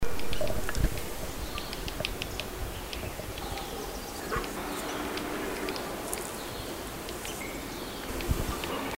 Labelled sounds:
Brown-fronted Woodpecker (Dendrocoptes auriceps)
- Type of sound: drumming
- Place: Pangot, Uttarakhand, India
- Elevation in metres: 2500
- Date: 2011-03-01
- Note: A pair foraging quite close, at eye level next to the road